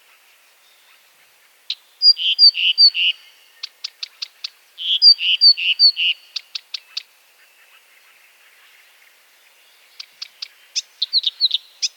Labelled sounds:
Blyth's Reed Warbler (Acrocephalus dumetorum)
- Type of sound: song